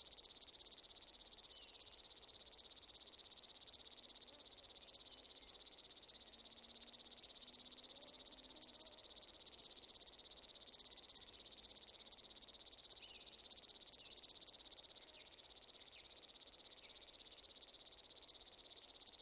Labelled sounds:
River Warbler (Locustella fluviatilis)
- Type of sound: song